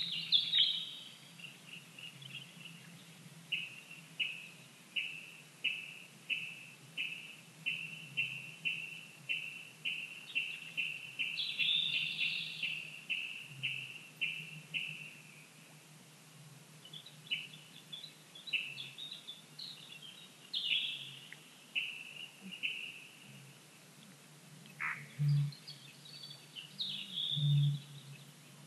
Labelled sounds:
Water Rail (Rallus aquaticus)
- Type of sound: song